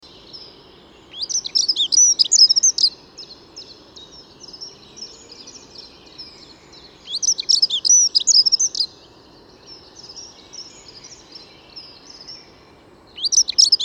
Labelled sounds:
Dunnock (Prunella modularis)
- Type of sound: song
- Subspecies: modularis
- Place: Forêt de Sénart (near Montgeron), Essonne, Île-de-France, France
- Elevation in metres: 80
- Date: 2016-04-06 09:00
- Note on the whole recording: Two males singing, responding each other. But one, not focused by my parabola, is faint